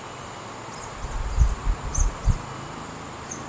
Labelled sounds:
Thick-billed Flowerpecker (Dicaeum agile)
- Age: adult
- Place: Kuala Kubu Bharu, Selangor, Malaysia
- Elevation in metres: 60
- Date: 2022-12-23 10:30